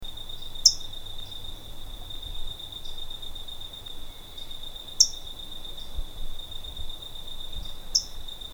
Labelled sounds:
Flavescent Warbler (Myiothlypis flaveola)
- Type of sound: call
- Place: Três Lagoas, Três Lagoas, Mato Grosso do Sul, Brazil
- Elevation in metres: 320
- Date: 2012-06-30 06:30
- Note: FNJV 29389 - Casa da Floresta